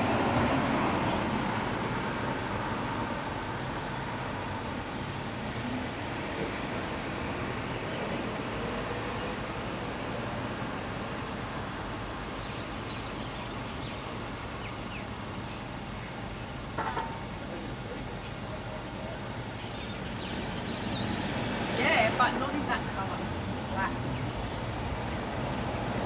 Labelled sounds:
Common Myna (Acridotheres tristis)